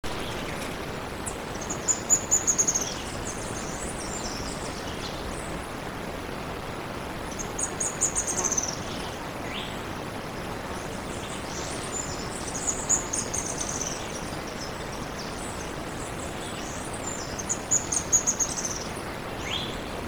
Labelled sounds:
Grey-headed Spinetail (Cranioleuca semicinerea)
- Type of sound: song
- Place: Frei Caneca, Pernambuco, Brazil
- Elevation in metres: 600
- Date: 2016-11-13 12:42
- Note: On a clearing adjacent to an artificial lake and mature forest. Singing near an active nest of the sp. in a cecropia